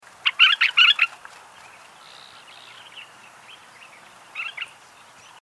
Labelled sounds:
Dark-capped Bulbul (Pycnonotus tricolor)
- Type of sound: song
- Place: Melka Ghuba, Oromia, Ethiopia
- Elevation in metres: 750
- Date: 2015-12-20